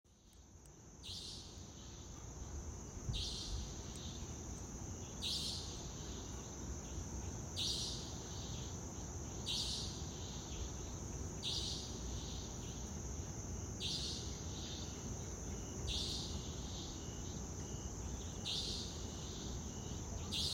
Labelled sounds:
Savanna Nightjar (Caprimulgus affinis)
- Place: Taiwan, Kaohsiung City, Niaosong Dist
- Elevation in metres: 20
- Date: 2021-04-12 18:30
- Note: The recording isn't modified at all. I didn't see the bird, just hearing the sound. Sounds similar to "XC72674", but as I'm not a professional to birds, so I leave the species as blank